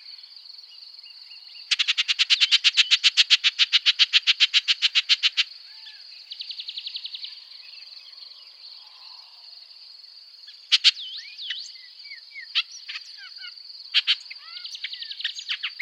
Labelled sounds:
Bullock's Oriole (Icterus bullockii)